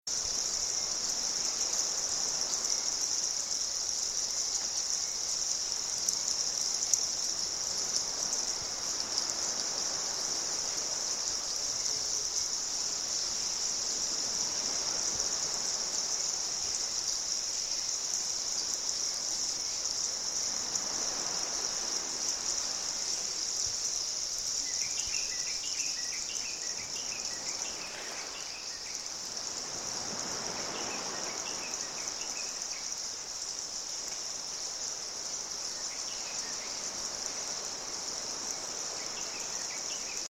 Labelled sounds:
Germain's Swiftlet (Aerodramus germani)
- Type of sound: call
- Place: Palawan; St. Paul's Park, Philippines
- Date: 2010-04-20
- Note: Previously published on AVoCet as AV10565. Certainty: 100%. ID determined by: not specifically indicated; recordist normally sees birds recorded and indicates if any question; known nesting site. GPS: estimate from Google Earth. including echolocating calls